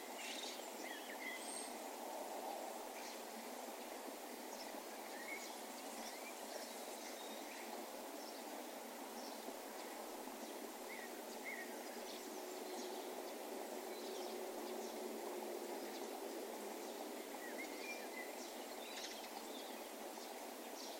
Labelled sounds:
Common Starling (Sturnus vulgaris)